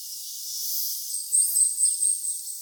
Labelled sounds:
Cape May Warbler (Setophaga tigrina)
- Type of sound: song
- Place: Hawk Rise Sanctuary (near Linden), Union County, New Jersey, United States
- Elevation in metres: 0
- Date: 2021-05-18 06:30